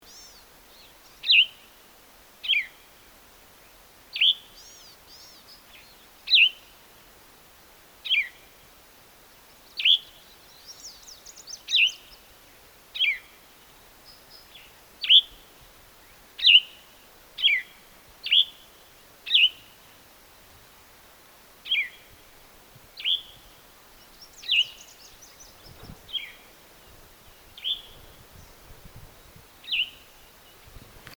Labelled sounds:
Grey Vireo (Vireo vicinior)
- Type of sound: song
- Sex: male
- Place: Nye County, Nevada, United States
- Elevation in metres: 1900
- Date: 2019-06-06 09:30
- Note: About 10m away in Pinyon-juniper forest, following around an apparent female